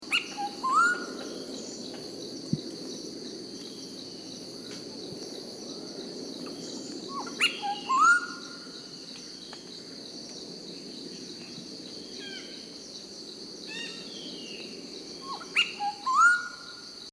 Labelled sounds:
Black-hooded Oriole (Oriolus xanthornus)
- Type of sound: song
- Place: Cat Tien National Park, Cochinchina, Vietnam
- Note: Two high in tree